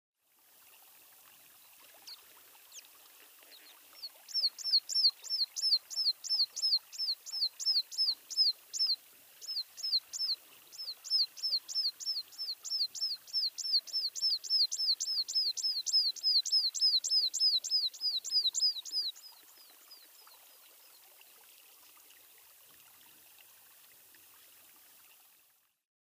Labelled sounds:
Buff-bellied Pipit (Anthus rubescens)
- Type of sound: call, flight dislay
- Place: Beartooth Pass area, Park County, Wyoming, United States
- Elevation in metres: 3200
- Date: 2015-05-31 10:02